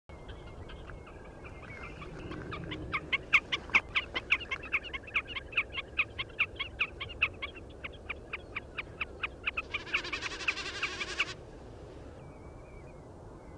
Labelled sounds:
Common Snipe (Gallinago gallinago)
- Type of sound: drumming, song
- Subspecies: faeroeensis
- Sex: male
- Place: Stokkseyrie, Iceland
- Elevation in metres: 30
- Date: 2015-05-27 21:00
- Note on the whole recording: Coastal wet pasture. Three birds, presumed all males, pursuing in flight